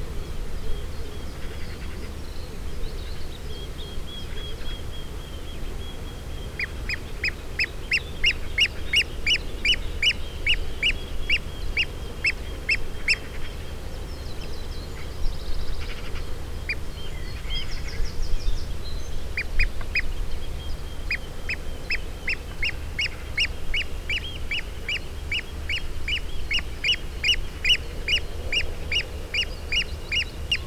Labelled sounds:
Eurasian Oystercatcher (Haematopus ostralegus)